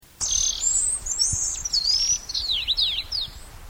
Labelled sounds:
Yellow-breasted Brushfinch (Atlapetes latinuchus)
- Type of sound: song
- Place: Colombia Soatá, Alto Onzaga, Santander, Colombia
- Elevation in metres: 2500
- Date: 2005-10-04 6:13